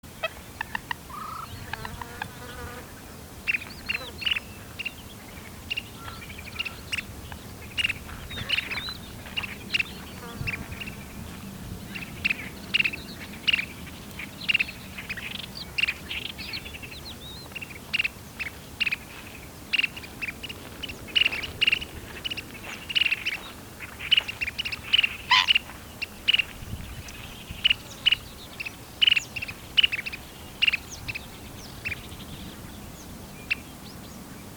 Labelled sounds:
Kentish Plover (Charadrius alexandrinus)
- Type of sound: call
- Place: Karaulbazar District, Bukhara Province, Uzbekistan
- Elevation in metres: 220
- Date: 2014-05-08 06:00